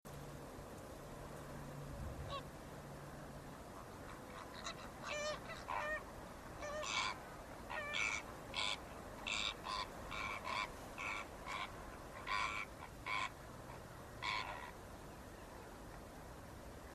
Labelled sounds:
Greater Flamingo (Phoenicopterus roseus)
- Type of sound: call
- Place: Quinta da Rocha, Portimão, Faro, Portugal
- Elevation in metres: 10
- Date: 2019-08-22 12:25